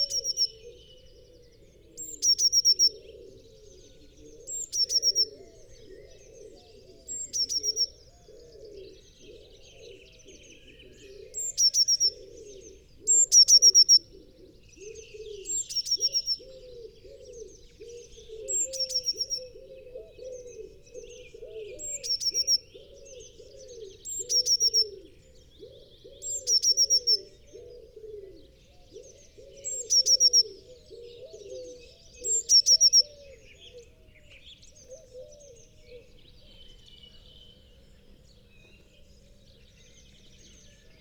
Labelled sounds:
Eurasian Blue Tit (Cyanistes caeruleus)
- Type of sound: song